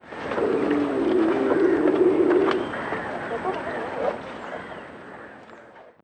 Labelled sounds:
Great-billed Heron (Ardea sumatrana)
- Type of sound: call
- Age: adult
- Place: Sungei Buloh Wetland Reserve, Singapore
- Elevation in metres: 10
- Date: 2020-08-08 10:00